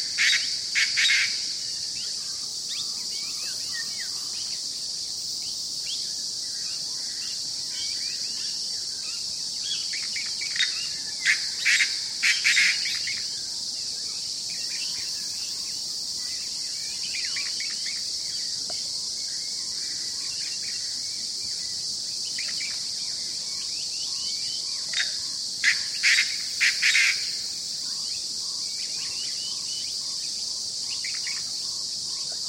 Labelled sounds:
Painted Francolin (Francolinus pictus)
- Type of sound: song